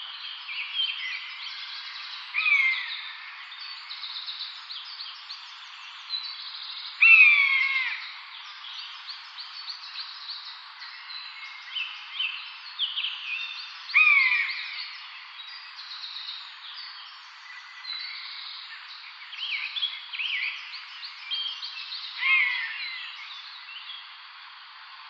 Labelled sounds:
Common Buzzard (Buteo buteo)
- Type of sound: flight call